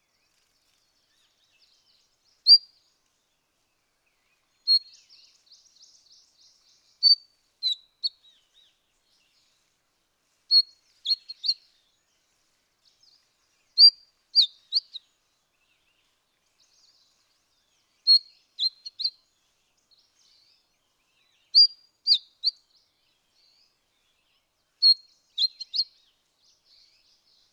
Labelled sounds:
Rufous-gorgeted Flycatcher (Ficedula strophiata)
- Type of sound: song